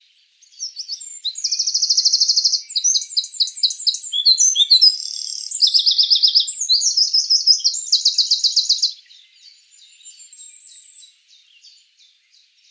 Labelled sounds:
Eurasian Wren (Troglodytes troglodytes)
- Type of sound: song
- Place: Stribugliano, Grosseto, Tuscany, Italy
- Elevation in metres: 1000
- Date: 2015-05-03 16:00